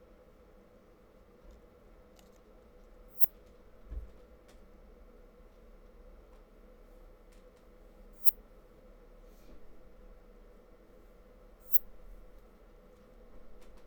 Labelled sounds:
Poecilimon affinis
- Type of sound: calling song
- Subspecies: rilensis
- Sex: male
- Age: adult
- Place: Rila Mts, Dulgiya Rid ridge above Rilski Manastir monastery, Bulgaria
- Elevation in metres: 2000
- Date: 2008-08-19 11:30
- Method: studio recording